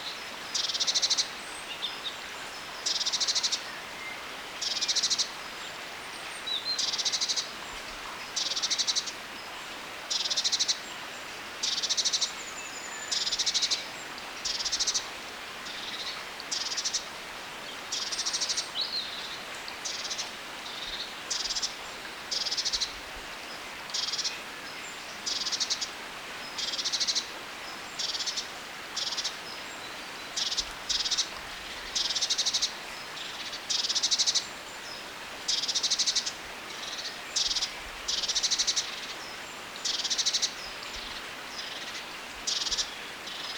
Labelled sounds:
African Blue Tit (Cyanistes teneriffae)